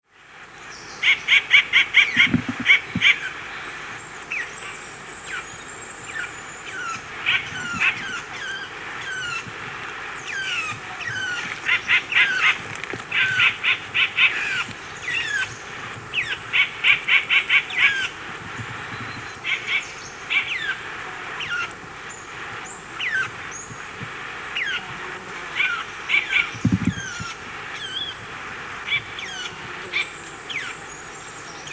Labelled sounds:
Northern Mountain Cacique (Cacicus leucoramphus)
- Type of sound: begging call, call
- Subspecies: leucoramphus
- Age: adult
- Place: Napo: pass of Cord. de los Guacamayos, Ecuador
- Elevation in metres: 2300
- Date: 1995-11-25 08:20